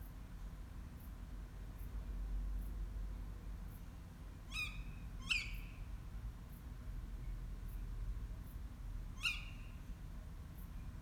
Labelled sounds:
Tawny Owl (Strix aluco)
- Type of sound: alarm call